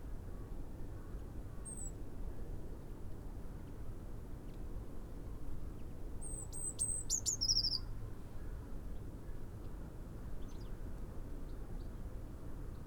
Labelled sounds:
Eurasian Blue Tit (Cyanistes caeruleus)
- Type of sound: call